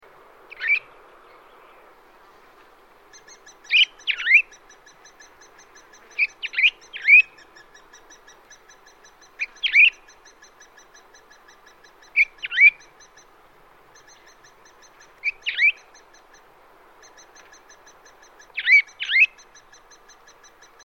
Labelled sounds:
Tenerife Blue Chaffinch (Fringilla teydea)
- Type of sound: call
- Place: Orotava Valley (near La Orotava), Santa Cruz de Tenerife, Canarias, Spain
- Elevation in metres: 2300
- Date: 1991-05-21 12:00